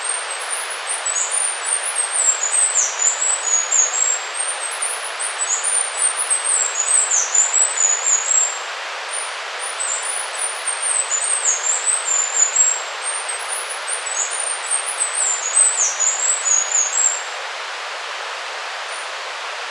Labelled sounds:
Olive Finch (Arremon castaneiceps)
- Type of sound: song